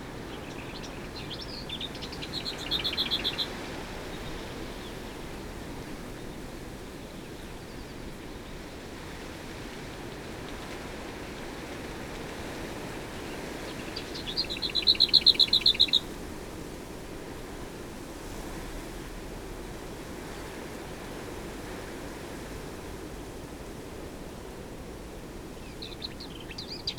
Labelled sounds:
Lesser Whitethroat (Curruca curruca)
- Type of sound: song